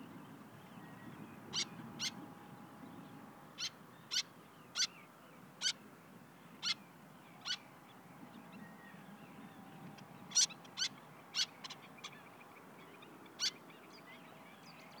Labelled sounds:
Little Tern (Sternula albifrons)
- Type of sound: call
- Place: Lake Pomorie, Bulgaria
- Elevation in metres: 0
- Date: 2022-05-13 10:28